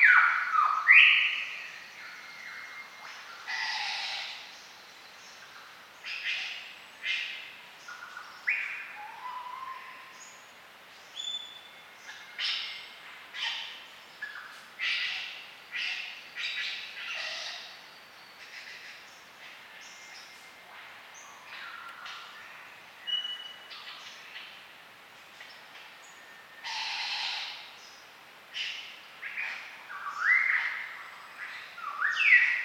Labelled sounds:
Albert's Lyrebird (Menura alberti)
- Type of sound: song